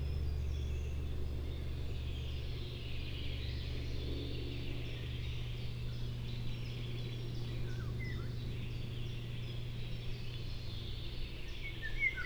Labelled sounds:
Eurasian Golden Oriole (Oriolus oriolus)
- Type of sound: song